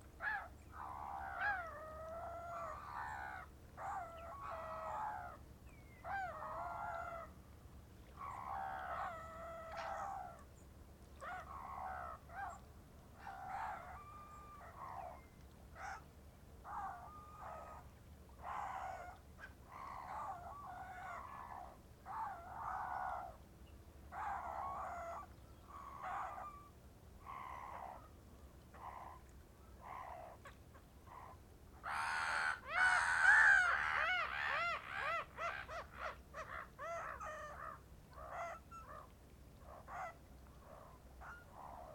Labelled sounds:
Black-headed Gull (Chroicocephalus ridibundus)
- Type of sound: call